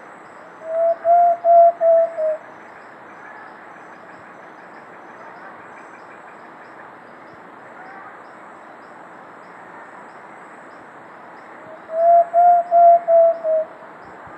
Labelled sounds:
Thrush-like Antpitta (Myrmothera campanisona)